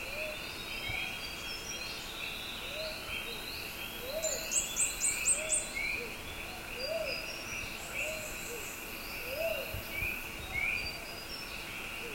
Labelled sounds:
Philippine Cuckoo-Dove (Macropygia tenuirostris)
- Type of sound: song